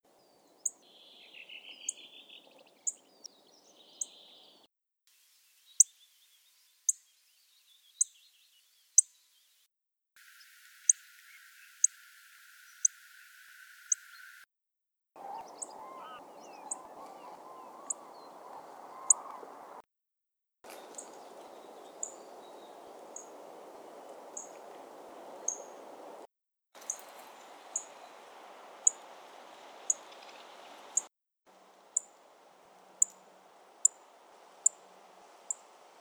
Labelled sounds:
Little Bunting (Emberiza pusilla)
- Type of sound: flight call
- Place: Degernäs, Umeå, Västerbottens län, Sweden
- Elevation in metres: 10
- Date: 2018-09-04 08:00
- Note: A follow up on XC432986. Here I have collated three tracks of Little Bunting, the XC432986 track, and three tracks of Rustic Bunting, in that order. Track two and three are extracts from XC383550 and XC143540, the rest are mine. Range- and position-wise, the frequencies are quite similar in the sonograms, but one might see a "bleeding" at 6-7 kHz in the RB calls absent in the LB calls. My bird clearly is more similar to the Little Buntings' than the Rustic Buntings' sonograms